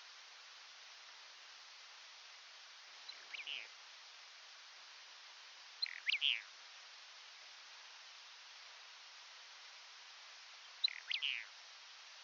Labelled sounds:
Rudd's Lark (Heteromirafra ruddi)